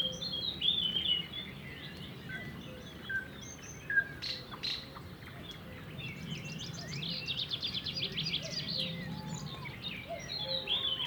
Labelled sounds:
Thrush Nightingale (Luscinia luscinia)
- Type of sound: song
- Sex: male
- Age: adult
- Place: Gmina Trzcianne (near Barwik), Mońki County, Podlaskie Voivodeship, Poland
- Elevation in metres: 100
- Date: 2023-05-29 20:30